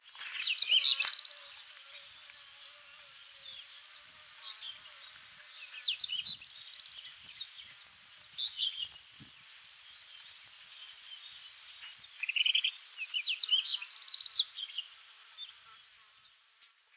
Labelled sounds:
Jerdon's Bush Chat (Saxicola jerdoni)
- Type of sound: song
- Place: Muang Nan Highlands (Buffalo farm area), Luang Prabang, Laos
- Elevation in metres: 1700
- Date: 2022-04-16 15:30